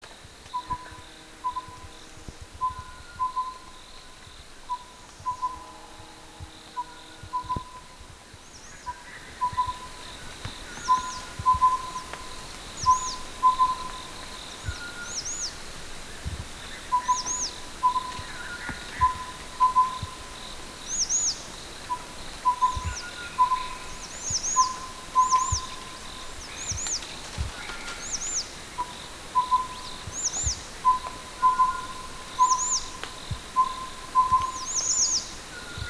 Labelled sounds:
Collared Owlet (Taenioptynx brodiei)
- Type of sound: song
- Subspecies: brodiei
- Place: Huang Sha, (near He Cun, Wuyuan) Jiangxi, China
- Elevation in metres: 190
- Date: 2010-10-03 08:00